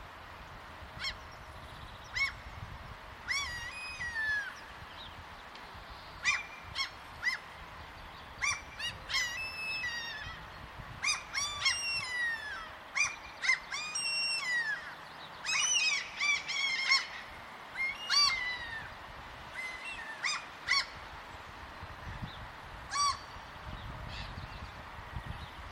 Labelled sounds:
Common Gull (Larus canus)